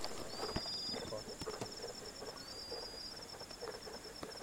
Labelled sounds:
Common Sandpiper (Actitis hypoleucos)
- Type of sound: alarm call
- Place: Lockhart SP, Lockhart River Aboriginal Shire, Queensland, Australia
- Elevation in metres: 20
- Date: 2021-01-18 07:30
- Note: Two single alarm notes here